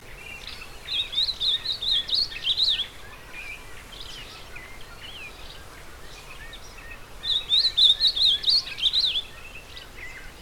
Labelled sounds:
Ultramarine Grosbeak (Cyanoloxia brissonii)
- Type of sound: song
- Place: Petrolina area, Pernambuco, Brazil
- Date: 2004-01-27 11:00
- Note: ID certainty 100%. (Archiv. tape 303 side A track 2 seq. A)